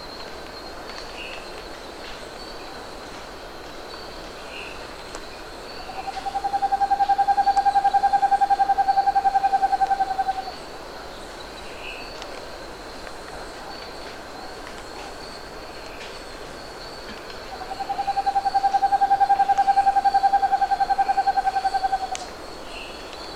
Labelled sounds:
Black-capped Screech Owl (Megascops atricapilla)
- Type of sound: ID certainty 100%. (Archiv. tape 321 side B track 1 seq. A)